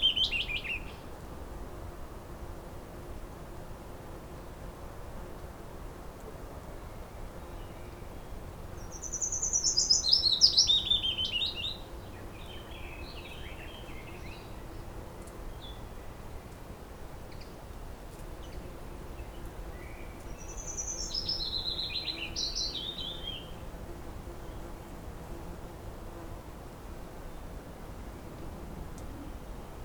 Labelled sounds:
Willow Warbler (Phylloscopus trochilus)
- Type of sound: song